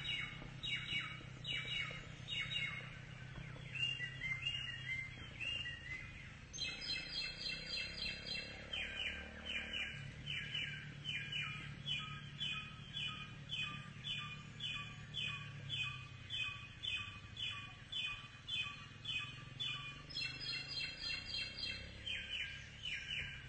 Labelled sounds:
Bare-throated Whistler (Pachycephala nudigula)
- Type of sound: song